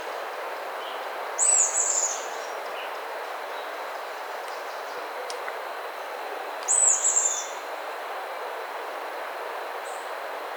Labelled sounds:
Ashy-headed Tyrannulet (Phyllomyias cinereiceps)
- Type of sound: song
- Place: Ibagué, Tolima, Colombia
- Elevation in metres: 2000
- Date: 2020-07-22 06:30